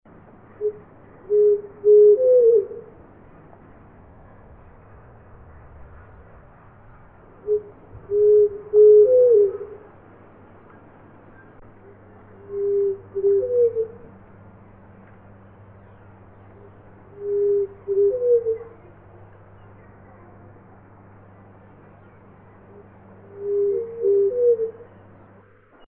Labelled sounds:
West Peruvian Dove (Zenaida meloda)
- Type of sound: song
- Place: San Pedro de Atacama, Chile
- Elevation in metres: 2400
- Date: 2011-11-28 16:00